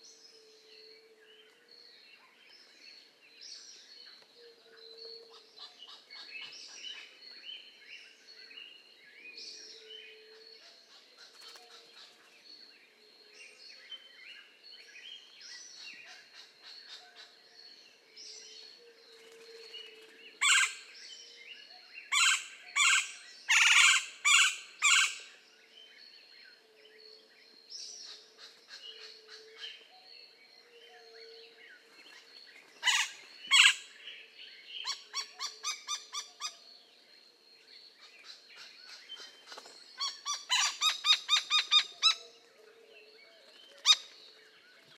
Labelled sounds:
Gila Woodpecker (Melanerpes uropygialis)
- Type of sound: call